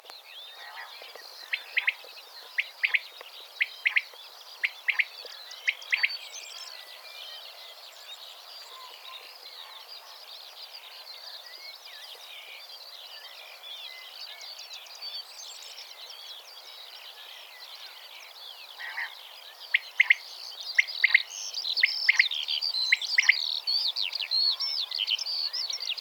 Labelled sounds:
Common Quail (Coturnix coturnix)
- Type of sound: song
- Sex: male
- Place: South Kesteven District (near Thurlby), Lincolnshire, England, United Kingdom
- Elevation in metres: 0
- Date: 2022-06-15 07:00